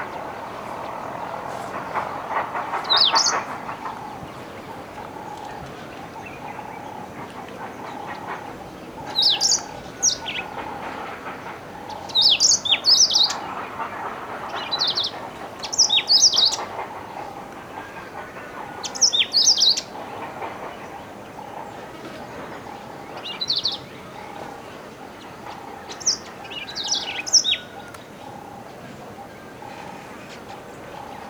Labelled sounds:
Yellow-fronted Canary (Crithagra mozambica)
- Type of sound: song